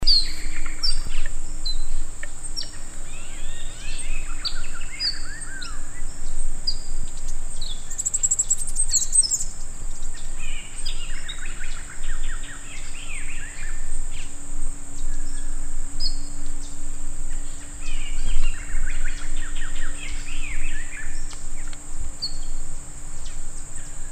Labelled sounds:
Sulawesi Myna (Basilornis celebensis)
- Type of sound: call
- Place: Pulau Batudaka, Togian Islands, nr Unauna, Indonesia
- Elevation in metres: 50
- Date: 2011-06-21 15:50